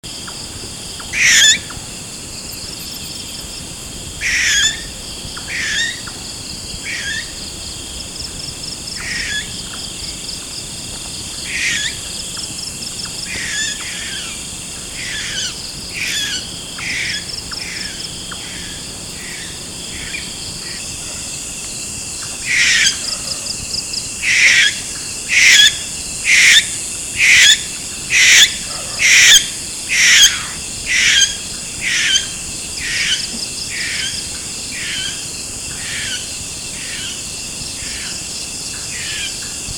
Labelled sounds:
Eastern Barn Owl (Tyto javanica)
- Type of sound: flight call
- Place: Kuala Selangor, Selangor, Malaysia
- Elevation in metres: 50
- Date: 1983-01-12 21:15
- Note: Two birds flying around beams of lighthouse on Lighthouse Hill